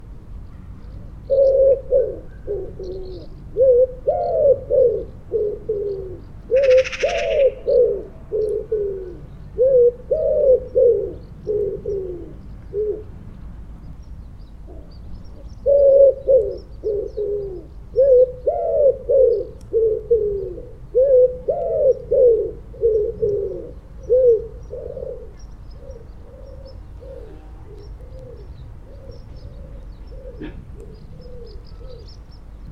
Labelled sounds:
Common Wood Pigeon (Columba palumbus)
- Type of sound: song
- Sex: male
- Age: adult
- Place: Arrondissement d'Orléans (near Chécy), Loiret, Centre-Val de Loire, France
- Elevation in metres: 110
- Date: 2023-08-08 08:00